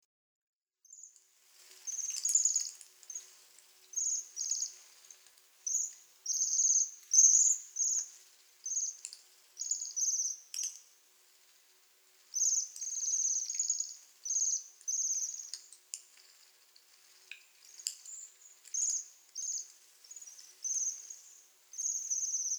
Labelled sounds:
Bohemian Waxwing (Bombycilla garrulus)
- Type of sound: song
- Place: Rotlia Stange, County of Hedmark, Norway
- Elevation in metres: 150
- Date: 2013-11-10 15:00